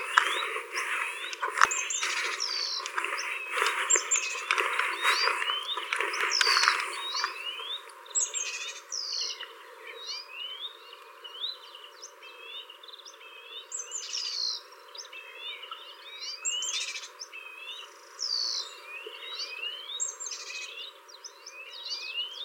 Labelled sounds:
European Greenfinch (Chloris chloris)